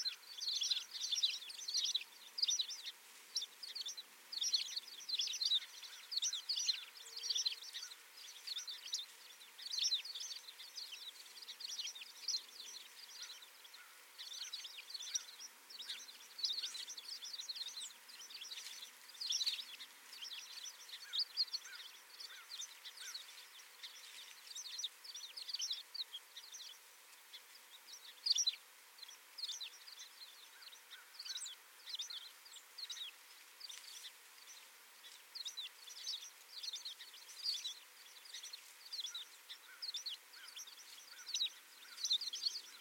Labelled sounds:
American Tree Sparrow (Spizelloides arborea)